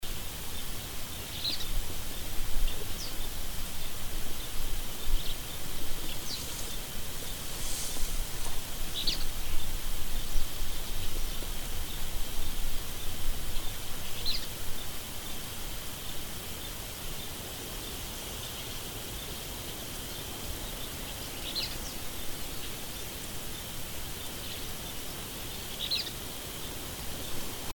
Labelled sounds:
Mouse-colored Tyrannulet (Phaeomyias murina)
- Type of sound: song
- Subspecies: murina
- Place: Guampacha en Sierra de Guasayán, Santiago del Estero, Argentina
- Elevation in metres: 650
- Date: 2011-01-15 09:00